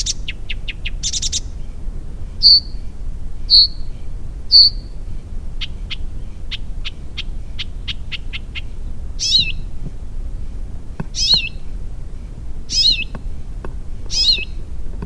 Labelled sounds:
Blyth's Reed Warbler (Acrocephalus dumetorum)
- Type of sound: song